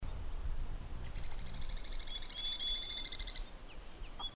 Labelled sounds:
Checkered Woodpecker (Veniliornis mixtus)
- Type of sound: song
- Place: Campo Avalos, Estancia San Pedro-casco, Monte Caseros, Corrientes, Argentina
- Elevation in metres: 80
- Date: 2010-08-18